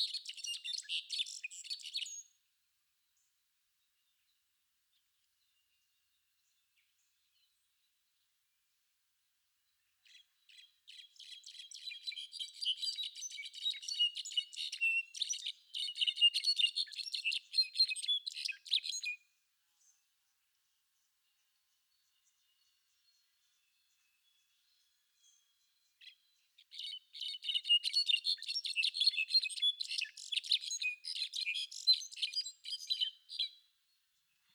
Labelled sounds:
Brown-backed Solitaire (Myadestes occidentalis)
- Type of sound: song